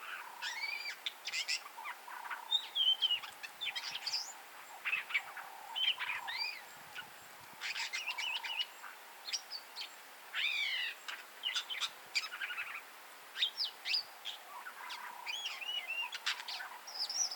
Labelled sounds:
Mocking Cliff Chat (Thamnolaea cinnamomeiventris)